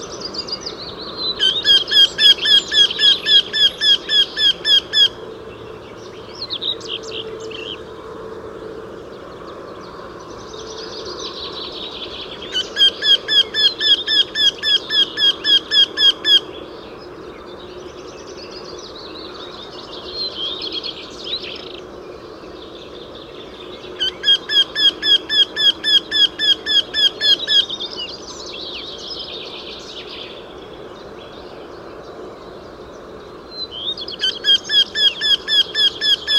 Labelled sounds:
Eurasian Wryneck (Jynx torquilla)
- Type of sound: song